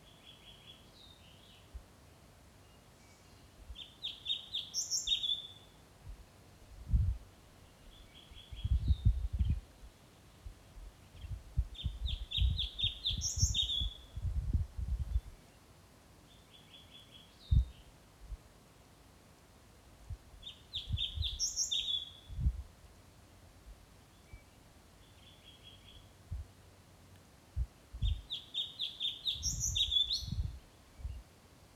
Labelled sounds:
Greyish-crowned Leafbird (Chloropsis lazulina)
- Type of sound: song